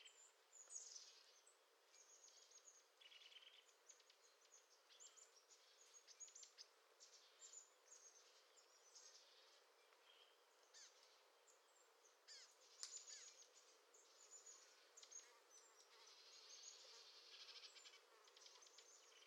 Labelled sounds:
Juniper Titmouse (Baeolophus ridgwayi)